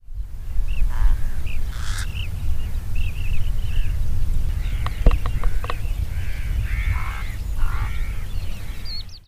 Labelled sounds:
Brown-necked Raven (Corvus ruficollis)
- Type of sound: call, flight call
- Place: Diba Al Fujairah, Fujairah, United Arab Emirates
- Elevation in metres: 10
- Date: 2014-09-12 09:00
- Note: This species seems to be very quiet compared to Northern Raven. A flock of 16 birds, feeding and resting in agricultural fields, hardly ever called during a one hour stay. During recording for 2 minutes, I heard only two calls, despite the fact that birds were perched nearby and flying right over. These calls are at 0:01 and, more quietly, at 0:07 on this recording. The species is actually rather unusual at this site and a flock of 16 is unprecedented